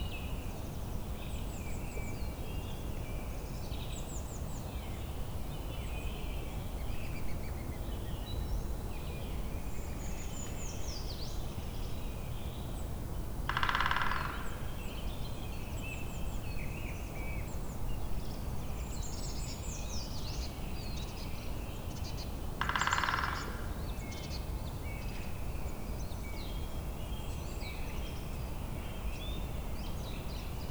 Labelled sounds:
Great Spotted Woodpecker (Dendrocopos major)